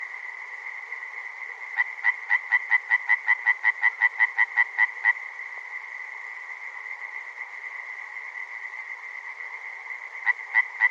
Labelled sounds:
Common Tree Frog (Hyla arborea)
- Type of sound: advertisement call
- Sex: male
- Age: adult
- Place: Dąbrówka (near Kuligów), Wołomin County, Mazowieckie, Poland
- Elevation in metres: 80
- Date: 2010-05-01 22:00
- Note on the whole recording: one male calling, towards the end joined by a second male, chorus of more tree frogs in the further background